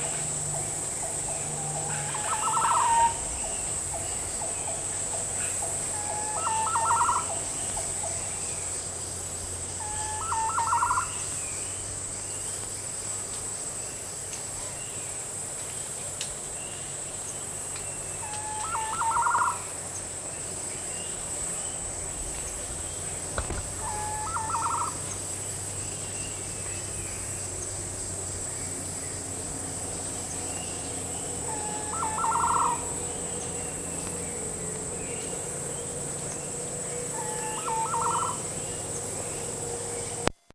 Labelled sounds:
Green Broadbill (Calyptomena viridis)
- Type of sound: call